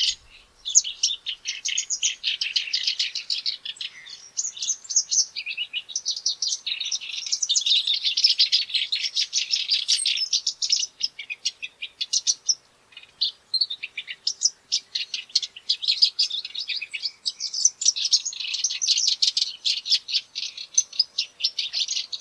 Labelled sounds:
Black-browed Reed Warbler (Acrocephalus bistrigiceps)
- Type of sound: call